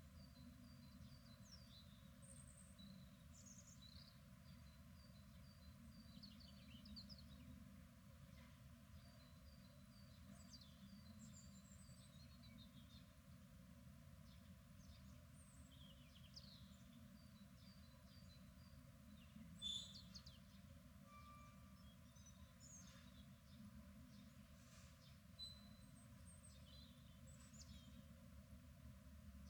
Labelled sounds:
Song Thrush (Turdus philomelos)